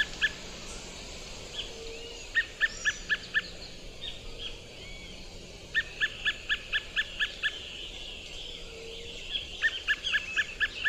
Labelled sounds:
Northern White-fringed Antwren (Formicivora intermedia)
- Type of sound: song